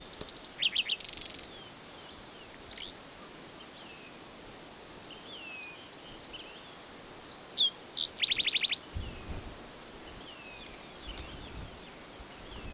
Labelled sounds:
Green-tailed Towhee (Pipilo chlorurus)
- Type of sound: song
- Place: Bear Canyon, Pryor Mountains, Carbon County, Montana, United States
- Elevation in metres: 1600
- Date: 2017-05-20 11:06